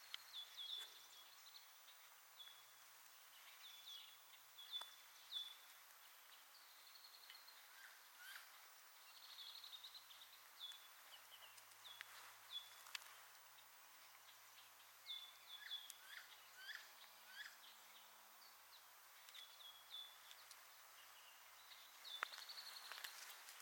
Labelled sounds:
Wood Duck (Aix sponsa)
- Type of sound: call